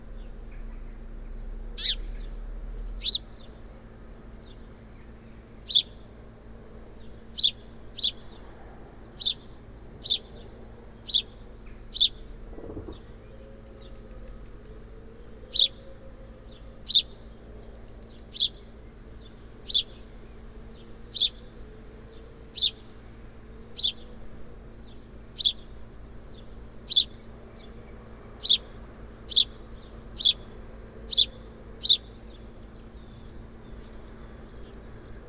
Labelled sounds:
House Sparrow (Passer domesticus)
- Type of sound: call, song
- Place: Near Bandon, County Cork, Ireland
- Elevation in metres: 10
- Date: 2022-05-21 07:00